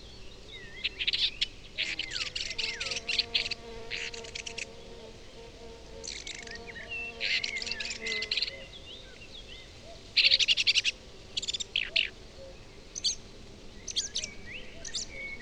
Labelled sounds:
Red-backed Shrike (Lanius collurio)
- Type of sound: song